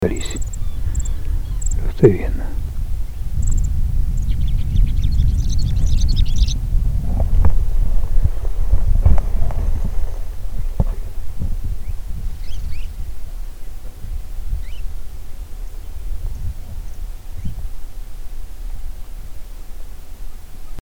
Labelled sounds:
Greater Yellow Finch (Sicalis auriventris)
- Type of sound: flight call, song
- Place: Reserva (Estancia) 25 de Mayo (alrededores), El Calafate, Lago Argentino, Santa Cruz, Argentina
- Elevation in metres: 850
- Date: 2016-12-11 12:00